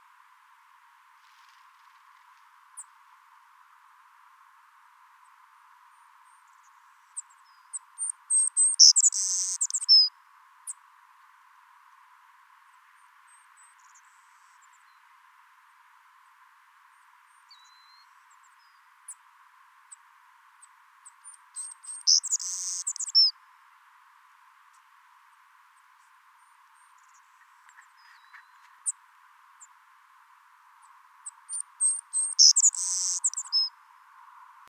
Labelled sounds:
Savannah Sparrow (Passerculus sandwichensis)
- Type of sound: song